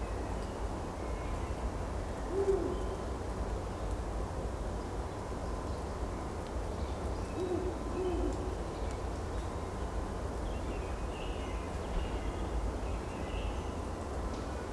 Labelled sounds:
Ural Owl (Strix uralensis)